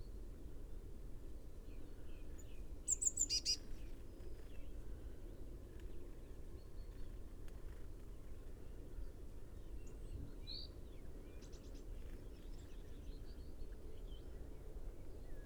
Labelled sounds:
Eurasian Blue Tit (Cyanistes caeruleus)
- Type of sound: call
- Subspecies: obscurus
- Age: adult
- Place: Ryedale District (near West Lutton), North Yorkshire, England, United Kingdom
- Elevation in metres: 80
- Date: 2023-03-07 06:43
- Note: Blue tit call ... not edited ... background noise